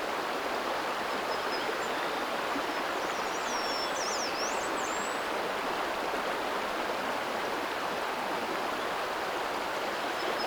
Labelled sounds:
Little Bunting (Emberiza pusilla)
- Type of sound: song
- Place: Momskiy Natsional'nyy Ulus, Sakha Republic, Russian Federation
- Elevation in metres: 500
- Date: 2021-06-14 08:30